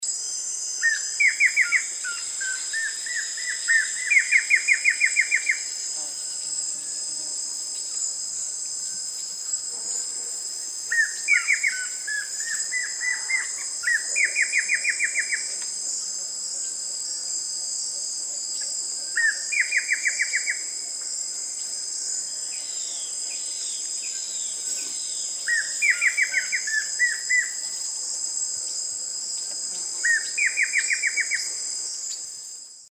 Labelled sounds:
Blackish Antbird (Cercomacroides nigrescens)
- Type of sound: female song
- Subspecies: approximans
- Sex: male
- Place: Pousada Thaimaçu. Rio São Benedito, Brazil
- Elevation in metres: 250
- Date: 2003-04-10 17:34
- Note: In vegetation beside lagoon in terra firme forest